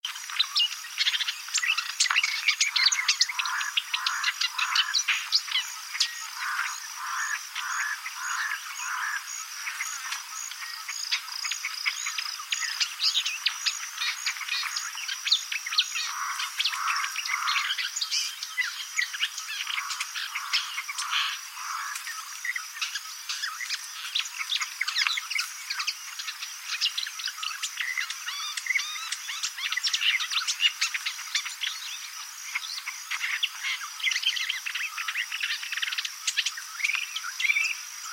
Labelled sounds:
Marsh Warbler (Acrocephalus palustris)
- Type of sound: song
- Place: Port Alfred, Western District, Eastern Cape, South Africa
- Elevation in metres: 20
- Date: 2016-02-23 07:00